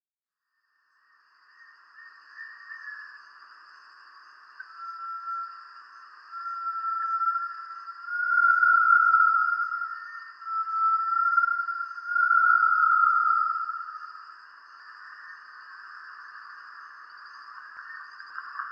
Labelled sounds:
Great Tinamou (Tinamus major)
- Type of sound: song
- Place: Brownsberg, Brokopondo, Suriname
- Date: 2014-03-20 06:00